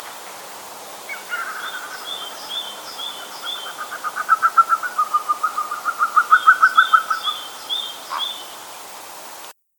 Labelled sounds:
Bonelli's Eagle (Aquila fasciata)
- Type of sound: call
- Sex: female
- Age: adult
- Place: Paca, France
- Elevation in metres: 400
- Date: 2022-03-07 07:00